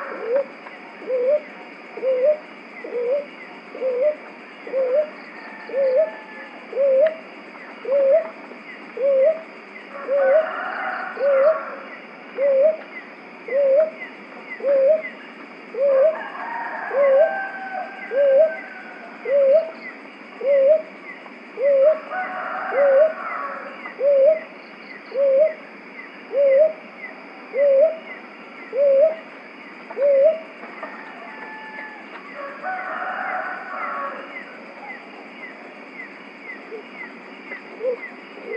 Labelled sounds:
Brown Hawk-Owl (Ninox scutulata)
- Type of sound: song